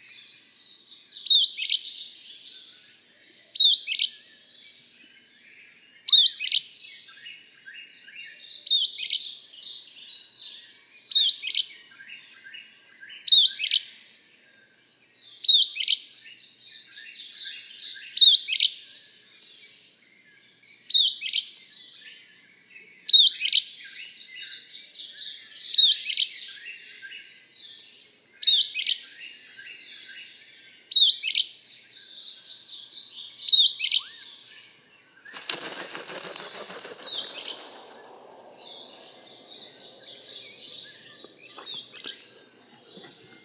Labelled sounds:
Sulphur-bellied Flycatcher (Myiodynastes luteiventris)
- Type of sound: dawn song